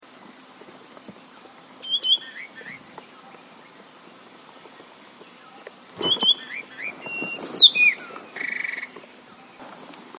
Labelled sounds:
Mountain Yellow Warbler (Iduna similis)
- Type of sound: song
- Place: Ruhija, Bwindi Impenetrable Forest, Kisoro, Western Region, Uganda
- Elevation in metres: 2400
- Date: 2014-01-20